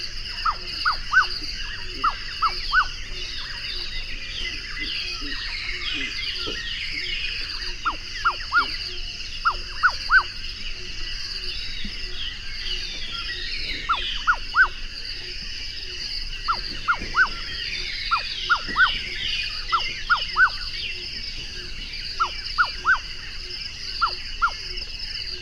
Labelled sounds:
Freckled Nightjar (Caprimulgus tristigma)
- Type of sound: song
- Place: Rwakobo Lodge, Uganda
- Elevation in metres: 1300
- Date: 2020-03-02 06:00